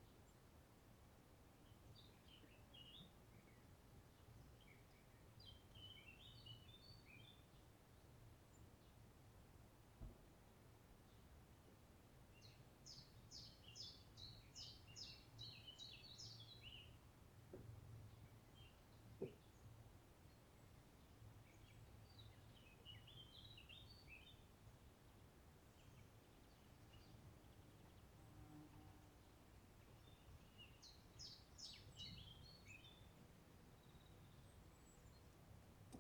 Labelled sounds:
Common Chiffchaff (Phylloscopus collybita)